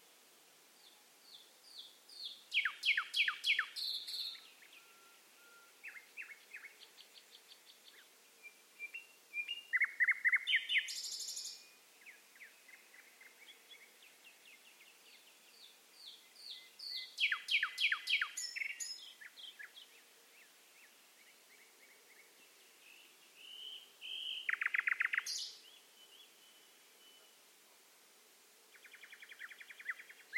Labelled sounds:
Common Nightingale (Luscinia megarhynchos)
- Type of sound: song